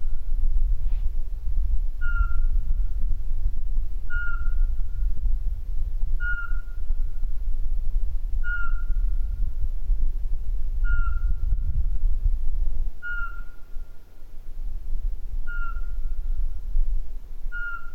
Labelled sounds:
Eurasian Pygmy Owl (Glaucidium passerinum)